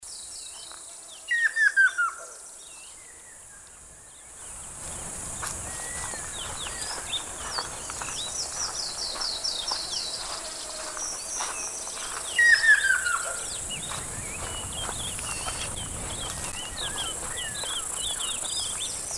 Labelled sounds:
Giant Coua (Coua gigas)
- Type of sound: song
- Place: Zombitse-Vohibasia National Park, Madagascar
- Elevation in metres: 800
- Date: 2013-11-23 11:00